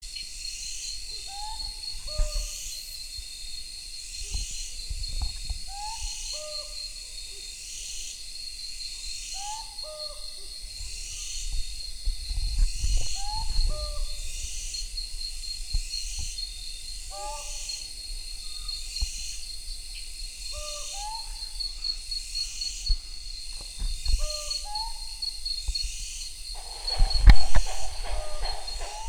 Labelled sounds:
Little Sumba Hawk-Owl (Ninox sumbaensis)
- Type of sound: call
- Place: Sumba - forest patch km 51, Indonesia
- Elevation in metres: 650
- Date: 2011-06-23 20:00